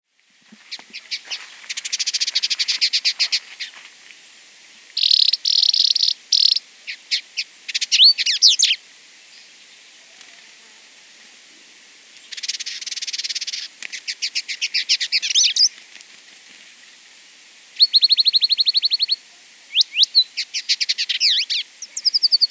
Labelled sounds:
Purple Indigobird (Vidua purpurascens)
- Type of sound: song
- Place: Bushwillow Estate, Vaalkop Dam Nature Reserve, near Beestekraal, North West, South Africa
- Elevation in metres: 1000
- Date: 2015-12-26 13:00
- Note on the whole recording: Includes plentiful mimicry of its host species, Jameson's Firefinch. A male singing from the top of a small Acacia tree, occasionally making short hovering flights